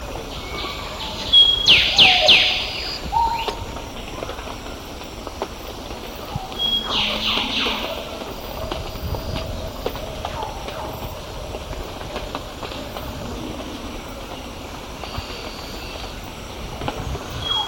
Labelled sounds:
Sooty Thicket Fantail (Rhipidura threnothorax)
- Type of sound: song
- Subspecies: threnothorax
- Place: Waropen Atas, Papua, Indonesia
- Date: 2007-05-10 07:03